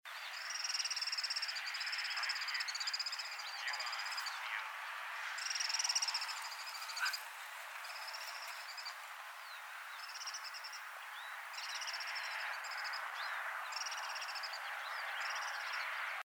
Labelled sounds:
Maquis Canastero (Asthenes heterura)
- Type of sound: call
- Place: Pongo, Cochabamba Department, Bolivia
- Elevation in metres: 3900
- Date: 2009-09-23 10:30
- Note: Response to playback from the same bird as in XC149996 as it flew back across road. Arid temperate scrub with some Polylepis in gully